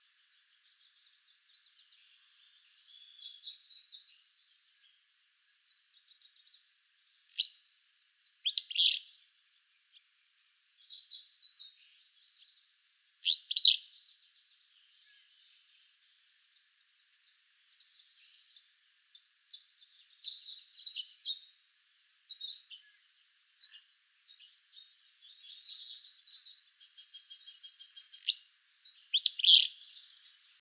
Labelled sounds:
Willow Flycatcher (Empidonax traillii)
- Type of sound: song